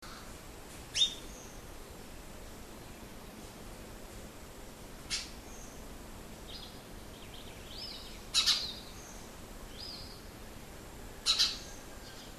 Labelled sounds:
House Sparrow (Passer domesticus)
- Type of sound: Song
- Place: Caia, Sofala, Mozambique
- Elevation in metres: 30
- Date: 2012-04-25